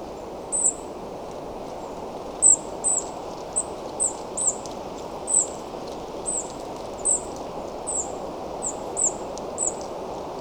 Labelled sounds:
Goldcrest (Regulus regulus)
- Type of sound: call